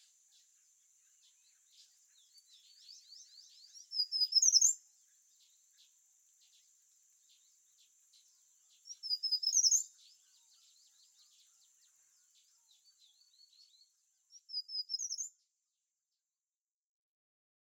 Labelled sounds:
Cabanis's Wren (Cantorchilus modestus)
- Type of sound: song